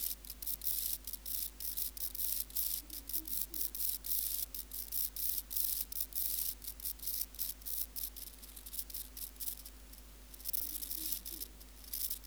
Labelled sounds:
Chorthippus karelini
- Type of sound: courtship song